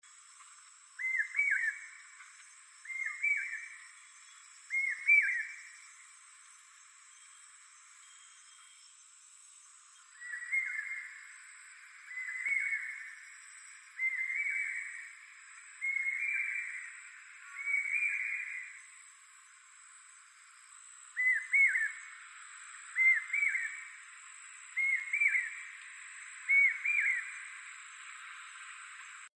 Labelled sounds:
Common Hawk-Cuckoo (Hierococcyx varius)
- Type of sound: call, song
- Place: Kalapet, Villupuram, Tamil Nadu, India
- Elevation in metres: 30
- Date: 2014-03-15 18:30
- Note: Recording was filtered to reduce the sound of a passing by vehicle. Habitat: In general, a degraded scrub jungle. The bird was perched on a Casuarina tree in the plantation